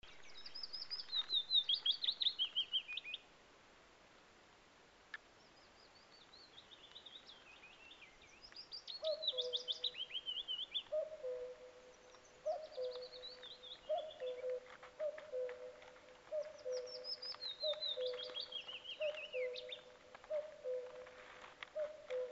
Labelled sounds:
Willow Warbler (Phylloscopus trochilus)
- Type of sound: song
- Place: Zvenigovsky District, Mari El Republic, Russian Federation
- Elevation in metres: 120
- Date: 2013-05-04 12:00